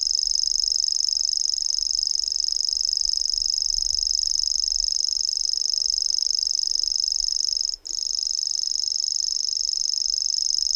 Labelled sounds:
Common Grasshopper Warbler (Locustella naevia)
- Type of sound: song